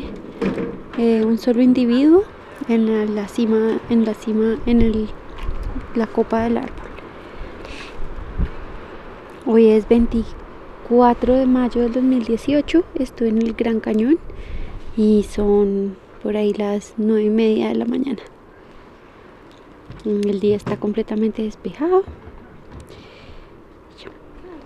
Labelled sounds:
Northern Raven (Corvus corax)
- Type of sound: call